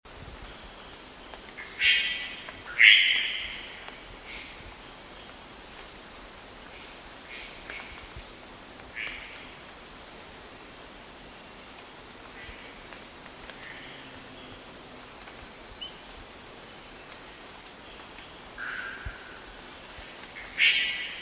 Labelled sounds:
Three-wattled Bellbird (Procnias tricarunculatus)
- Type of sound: call
- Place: Finca Lerida, Chiriqui Province, Panama
- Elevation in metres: 1500
- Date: 2008-08-16 9:10